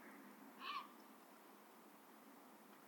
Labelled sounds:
Purple Heron (Ardea purpurea)
- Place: Arrondissement de Saint-Jean-d'Angély (near Saint-Savinien), Charente-Maritime, Nouvelle-Aquitaine, France
- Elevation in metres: 20
- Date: 2022-08-27 01:00